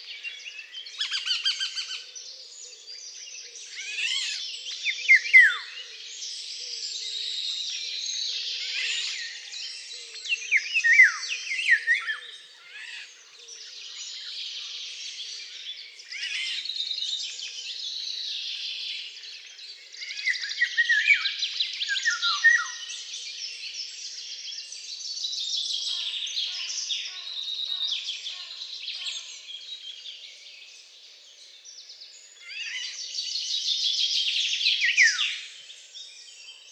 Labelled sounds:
Eurasian Golden Oriole (Oriolus oriolus)